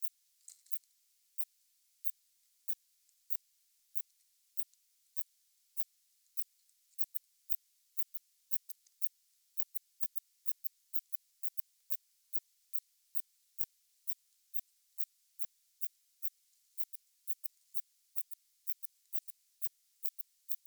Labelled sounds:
Sickle-bearing Bush-cricket (Phaneroptera falcata)